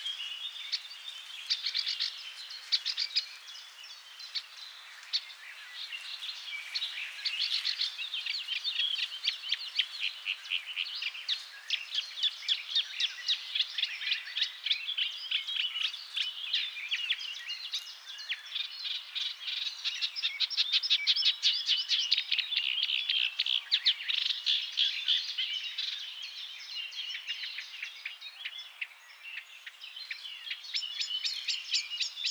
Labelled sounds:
Eurasian Reed Warbler (Acrocephalus scirpaceus)
- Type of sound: song